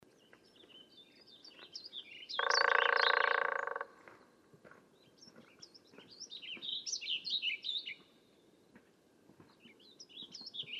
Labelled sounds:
Hairy Woodpecker (Leuconotopicus villosus)
- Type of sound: drumming
- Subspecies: leucothorectis
- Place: Snake Creek, Great Basin N.P., Nevada, United States
- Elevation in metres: 2000
- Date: 2018-06-09 06:16